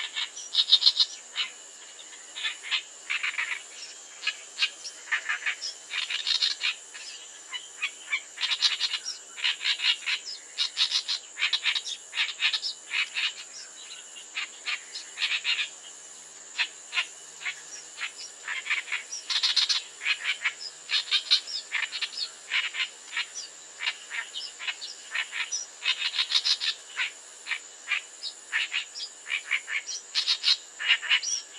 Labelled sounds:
Oriental Reed Warbler (Acrocephalus orientalis)
- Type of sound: subsong